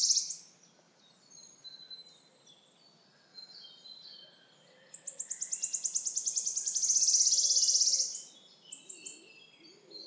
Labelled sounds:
Wood Warbler (Phylloscopus sibilatrix)
- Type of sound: song